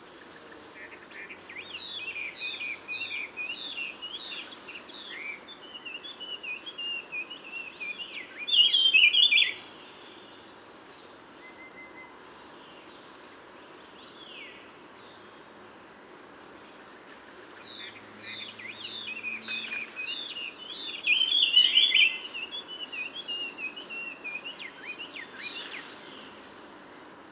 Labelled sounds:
Taiwan Hwamei (Garrulax taewanus)
- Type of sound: song
- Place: Nanheng, Taiwan
- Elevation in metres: 1500
- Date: 2020-04-15 07:00